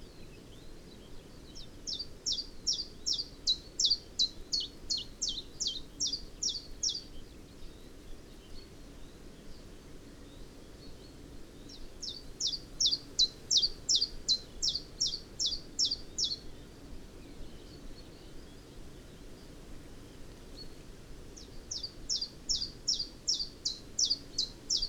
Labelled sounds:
Common Chiffchaff (Phylloscopus collybita)
- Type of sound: song